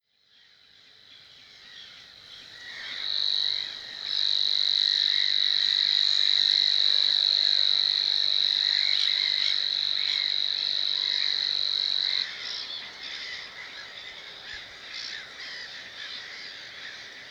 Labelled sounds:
Savi's Warbler (Locustella luscinioides)
- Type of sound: song
- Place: Kyrkbytjärn, Falun, Sweden
- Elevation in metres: 110
- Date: 2021-06-01 23:00